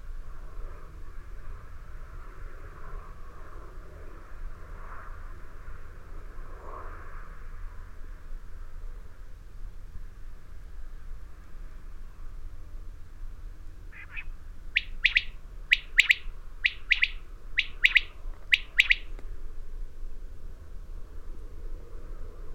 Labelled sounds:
Common Quail (Coturnix coturnix)
- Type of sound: call